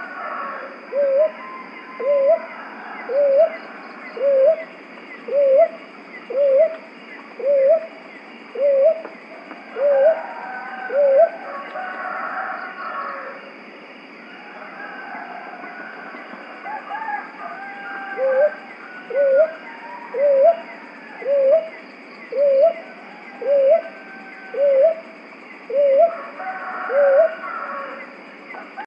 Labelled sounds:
Brown Hawk-Owl (Ninox scutulata)
- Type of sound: song